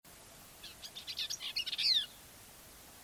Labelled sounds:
Bell's Vireo (Vireo bellii)
- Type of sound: song
- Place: Panamint, Inyo County, California, United States
- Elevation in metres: 1000
- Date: 2021-06-04 08:30